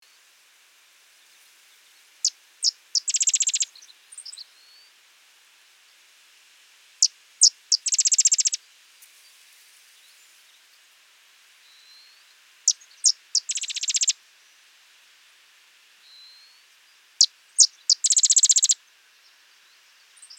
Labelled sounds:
Sedge Wren (Cistothorus stellaris)
- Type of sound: song
- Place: Murphy-Hanrehan Park Reserve, Dakota, Minnesota, United States
- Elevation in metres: 300
- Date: 2013-07-27 08:10
- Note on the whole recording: Singing unseen from about 30m off the trail in tallgrass prairie. Overcast, relatively windy, and unseasonably cool. Some light drizzle early in the morning. Recorded with homemade parabolic reflector and Olympus LS-10S